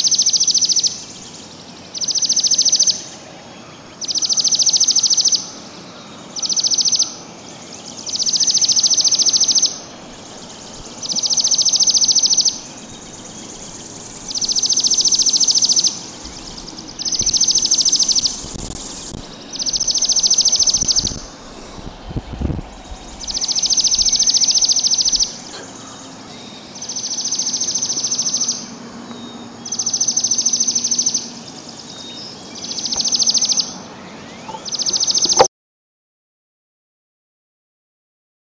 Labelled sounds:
Chipping Sparrow (Spizella passerina)
- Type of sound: song